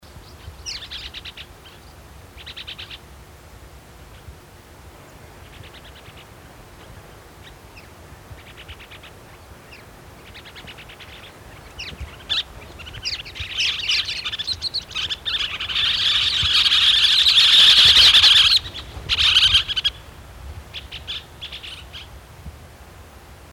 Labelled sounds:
Andean Parakeet (Bolborhynchus orbygnesius)
- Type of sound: call
- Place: Salta: Finca El Candado, Argentina
- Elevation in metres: 2920
- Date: 2009-03-28 08:50
- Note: Tape ref. A 295-298, 301-305